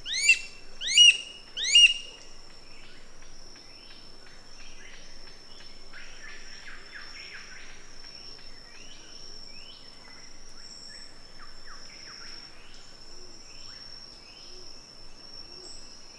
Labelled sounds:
Variable Goshawk (Accipiter hiogaster)
- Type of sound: call